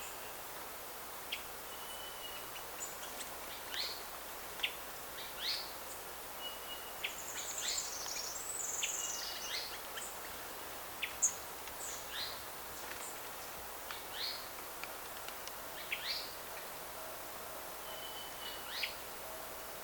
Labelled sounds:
Tooth-billed Tanager (Piranga lutea)
- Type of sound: call